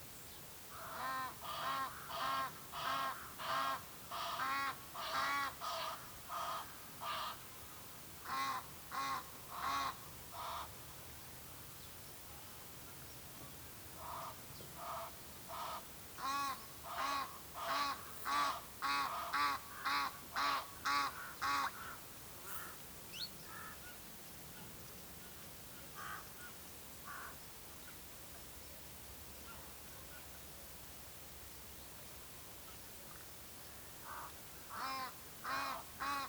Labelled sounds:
Egyptian Goose (Alopochen aegyptiaca)
- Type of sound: call
- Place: Suedsee, Laupheim, Biberach, Tübingen, Baden-Württemberg, Germany
- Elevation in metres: 500
- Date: 2023-09-16 18:15